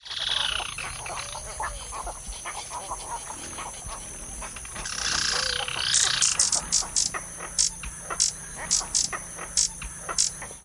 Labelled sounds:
Copper-rumped Hummingbird (Saucerottia tobaci)
- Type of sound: call
- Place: Los Llanos, Apure, Venezuela
- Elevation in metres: 90
- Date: 2008-04-30 00:00